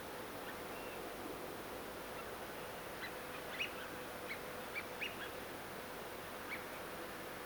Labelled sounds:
Eurasian Wigeon (Mareca penelope)
- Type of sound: flight call, nocturnal flight call
- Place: Wijk bij Duurstede, Utrecht, Netherlands
- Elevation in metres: 4
- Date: 2019-03-21 01:02